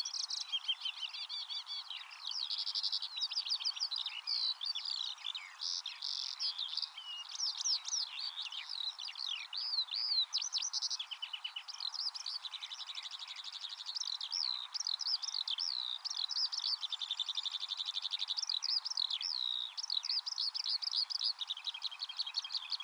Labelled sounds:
Eurasian Skylark (Alauda arvensis)
- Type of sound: song